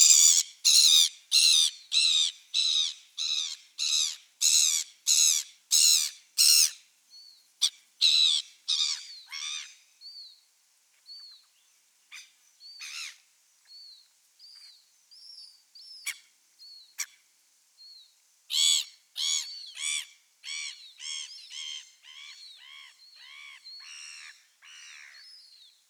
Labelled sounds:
Black-headed Gull (Chroicocephalus ridibundus)
- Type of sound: call